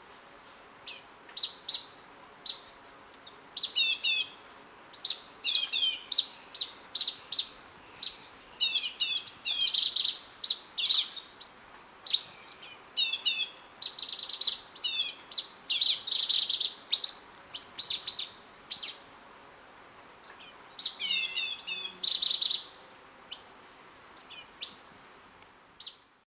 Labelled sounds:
Orange-bellied Euphonia (Euphonia xanthogaster)
- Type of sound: song